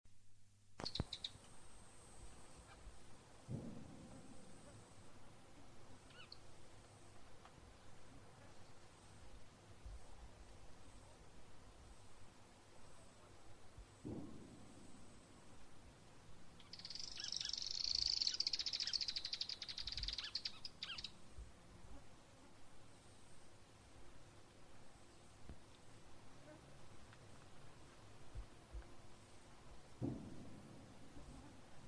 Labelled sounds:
Great Spinetail (Synallaxis hypochondriaca)
- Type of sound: call, song
- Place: Near San Marcos, Cajamarca, Peru
- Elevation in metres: 2460
- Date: 2006-06-24 09:00